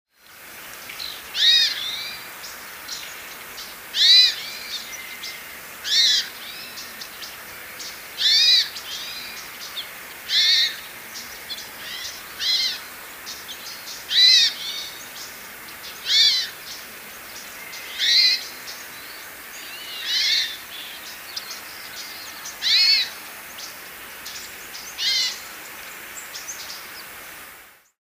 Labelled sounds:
Hermit Thrush (Catharus guttatus)
- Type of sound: call
- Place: Bird and Butterfly Garden, Tijuana River Valley Regional Park, San Diego Co, California, United States
- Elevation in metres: 10
- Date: 2012-12-04 07:00